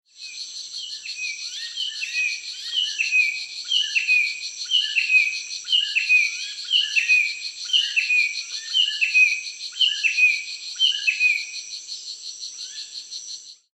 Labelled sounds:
Stripe-breasted Wren (Cantorchilus thoracicus)
- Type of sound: song
- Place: La Selva biological station, Heredia, Costa Rica
- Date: 2010-03-14 06:40